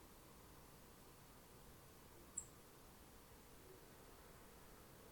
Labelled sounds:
Song Thrush (Turdus philomelos)
- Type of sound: nocturnal flight call
- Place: Cuenca Alta del Manzanares (near Soto del Real), Madrid, Comunidad de Madrid, Spain
- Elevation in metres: 950
- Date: 2020-10-18 05:00